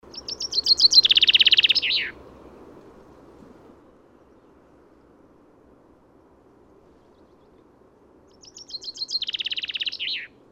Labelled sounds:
Common Chaffinch (Fringilla coelebs)
- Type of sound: call, song
- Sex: female, male
- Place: Coll del Bruc, Anoia, Catalunya, Spain
- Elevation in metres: 650
- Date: 2017-04-06 17:00
- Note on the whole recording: In a dense pinewood, song of a male, changes constantly of perch. It flies (wing beats 0:55) to another branch where there is a female, after this a kind of rattle call (0:57). Possibly some of the soft calls are soliciting calls uttered by the female (0:34,...,1:29 ). Copulation or attempt (1:19). Finally the male flies away